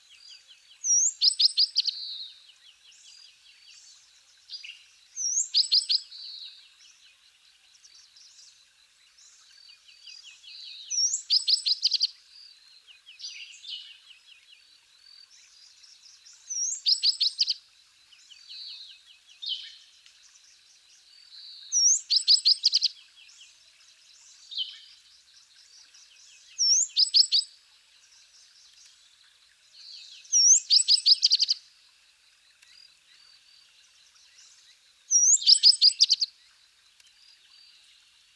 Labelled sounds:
Oaxaca Sparrow (Aimophila notosticta)
- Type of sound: song
- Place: San Augustin Etla, camino al bosque, Mexico
- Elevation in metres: 1900
- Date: 2022-06-11 09:35